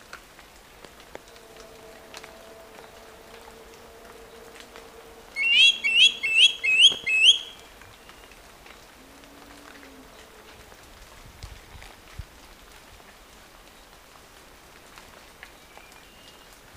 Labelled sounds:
Grey-bellied Hawk (Accipiter poliogaster)
- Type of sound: call